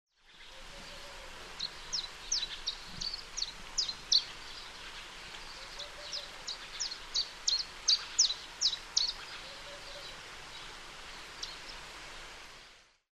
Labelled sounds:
Common Chiffchaff (Phylloscopus collybita)
- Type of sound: song
- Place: Oman, Mudayy
- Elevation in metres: 550
- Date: 2023-01-24 09:30